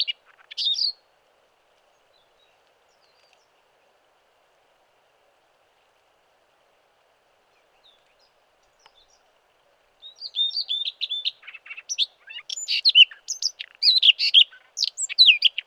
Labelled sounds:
Siberian Rubythroat (Calliope calliope)
- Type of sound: song